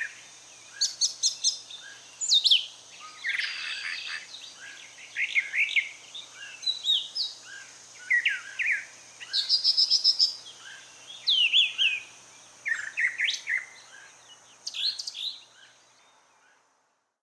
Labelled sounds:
Brown Thrasher (Toxostoma rufum)
- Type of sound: song